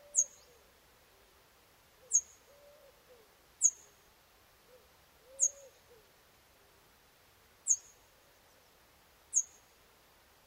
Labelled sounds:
Cirl Bunting (Emberiza cirlus)